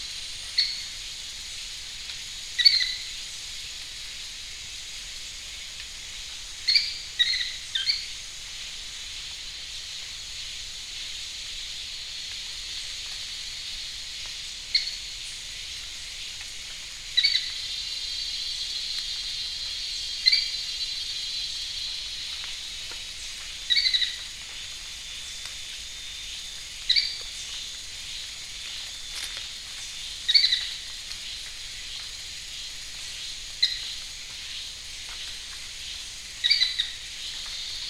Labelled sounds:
White-bellied Tody-Tyrant (Hemitriccus griseipectus)
- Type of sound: song